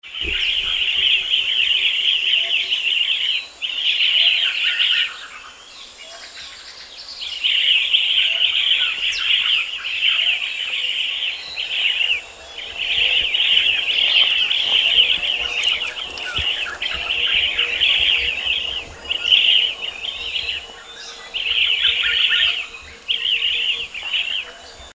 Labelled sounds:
White-throated Bee-eater (Merops albicollis)
- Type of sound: call, flight call
- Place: Mankon Sacred Forest, Mankon, Cameroon
- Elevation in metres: 1300
- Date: 2012-04-03